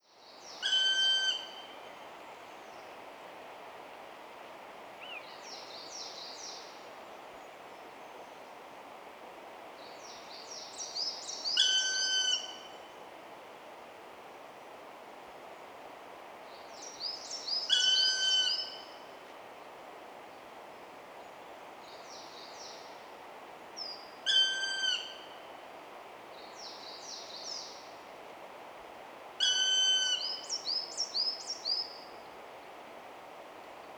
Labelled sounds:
Black Woodpecker (Dryocopus martius)
- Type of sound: call
- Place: Salvezines, Aude, Occitanie, France
- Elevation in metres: 1100
- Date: 2021-02-28 13:20